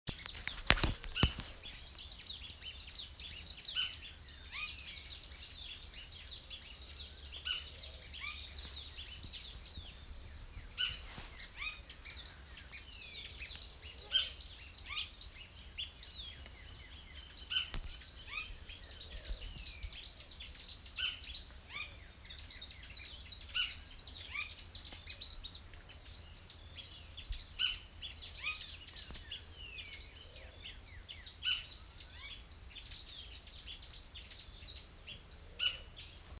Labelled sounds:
Pearly-breasted Conebill (Conirostrum margaritae)
- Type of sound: song
- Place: Provincia de Orellana, Ecuador
- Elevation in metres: 190
- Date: 2018-05-07 08:30
- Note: First record for Ecuador! Albeit very close to the Peruvian border. A pair was found on a young river island in a patch of medium aged Cecropias. Came in to within 3 meters in response to playback. I first thought/assumed it would be Bicolored Conebill but there was no response when playing that species